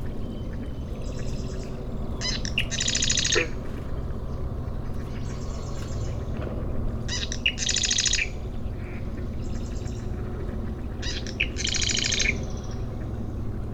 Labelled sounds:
Marsh Wren (Cistothorus palustris)